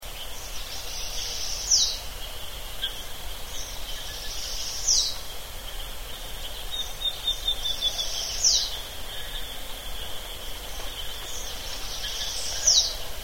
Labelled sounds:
Blue-and-white Swallow (Pygochelidon cyanoleuca)
- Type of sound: song
- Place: Serranía Pilón, Pilón Lajas Biosphere Reserve, Beni, Bolivia
- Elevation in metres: 350
- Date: 1996-11-19 16:30
- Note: At 700 m